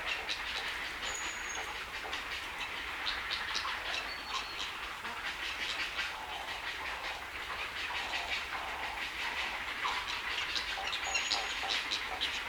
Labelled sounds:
Grey Heron (Ardea cinerea)